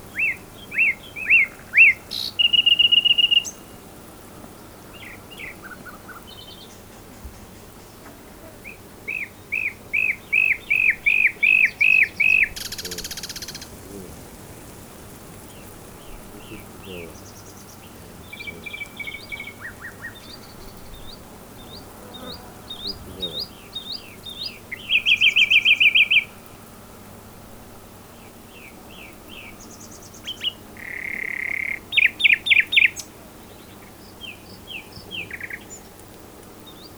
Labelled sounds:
Common Nightingale (Luscinia megarhynchos)
- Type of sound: song